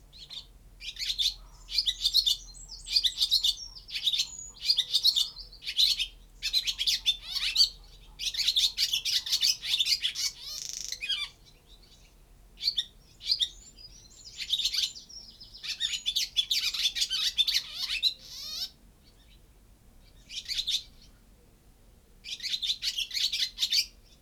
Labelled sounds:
Barn Swallow (Hirundo rustica)
- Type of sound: song
- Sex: male
- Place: Ryedale District (near Helperthorpe), North Yorkshire, England, United Kingdom
- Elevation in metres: 80
- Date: 2011-08-04 05:20